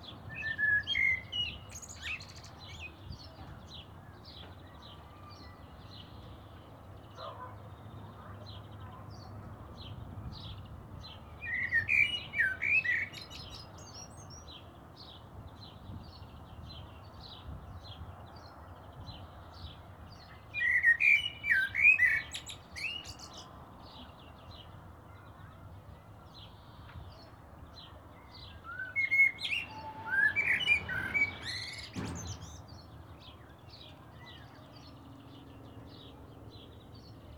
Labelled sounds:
Common Blackbird (Turdus merula)
- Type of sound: song